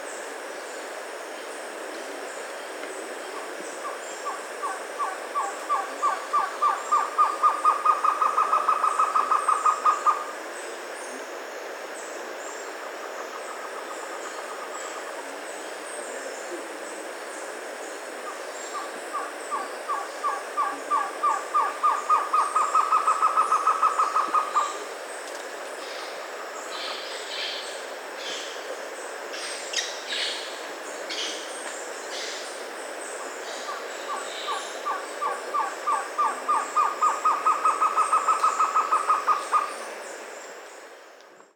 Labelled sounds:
Baird's Trogon (Trogon bairdii)
- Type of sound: song